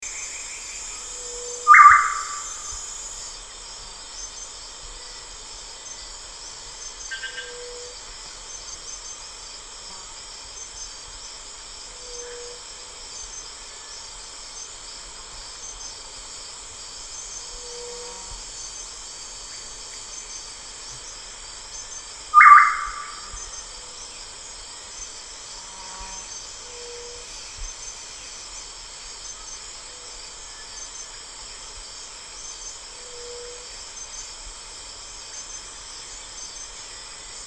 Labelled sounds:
Black-capped Tinamou (Crypturellus atrocapillus)
- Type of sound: song
- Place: Tambopata, Madre de Dios, Peru
- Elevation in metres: 280
- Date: 2014-11-25 17:30
- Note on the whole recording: Intervals shortened aprox 50%